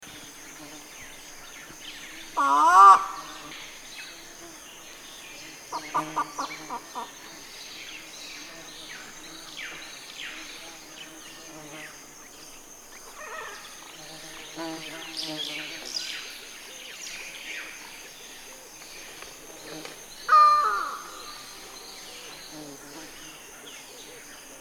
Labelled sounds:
Western Banded Snake Eagle (Circaetus cinerascens)
- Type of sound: call
- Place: Liwonde NP southern area, Machinga, Southern Region, Malawi
- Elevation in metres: 480
- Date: 2015-12-05 07:18
- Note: Same bird as XC365262 [at the time this bird was seen it appeared to be Black-chested Snake Eagle · Circaetus pectoralis, but the sound recording does not support this[